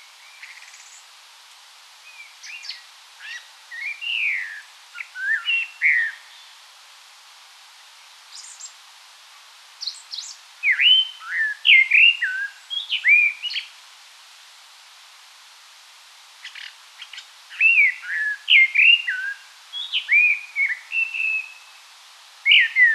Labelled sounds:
Chinese Thrush (Turdus mupinensis)
- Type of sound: song